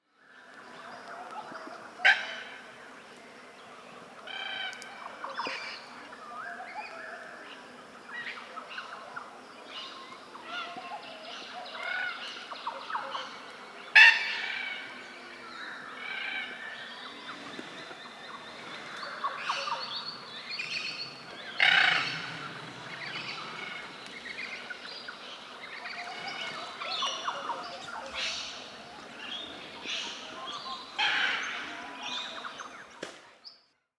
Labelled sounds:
Red-tailed Black Cockatoo (Calyptorhynchus banksii)
- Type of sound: call
- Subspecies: banksii
- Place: Twelve Mile Lagoon, Lakefield National Park, Queensland, Australia
- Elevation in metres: 50
- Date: 2018-09-04 09:00